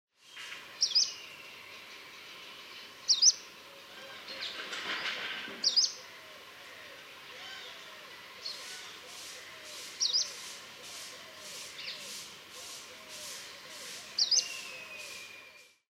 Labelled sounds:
Hume's Leaf Warbler (Phylloscopus humei)
- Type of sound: call
- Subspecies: humei
- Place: Jodhpur, Jodhpur, Rajasthan, India
- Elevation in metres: 220
- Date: 2019-02-24 07:45